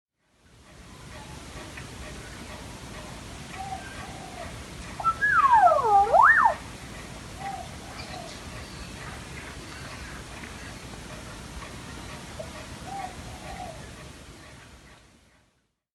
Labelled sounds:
Australian Magpie (Gymnorhina tibicen)
- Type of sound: call
- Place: Queenscliff, Queenscliffe Borough, Victoria, Australia
- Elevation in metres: 10
- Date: 2020-05-30 09:00
- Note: Atypical call